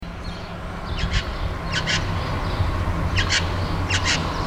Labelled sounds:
Scaly-headed Parrot (Pionus maximiliani)
- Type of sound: call
- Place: Brusque, Bairro Santa Rita Santa Catarina, Brazil
- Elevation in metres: 20
- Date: 2010-08-20 11:00